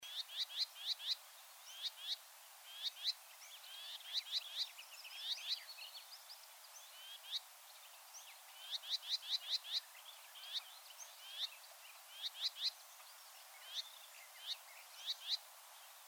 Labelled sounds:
Common Whitethroat (Curruca communis)
- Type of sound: call
- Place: Engelermeer, Den Bosch, Netherlands
- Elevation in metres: 0
- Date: 2009-05-09 11:00